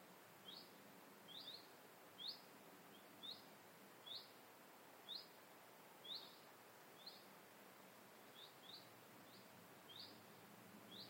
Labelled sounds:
Common Chiffchaff (Phylloscopus collybita)
- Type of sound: call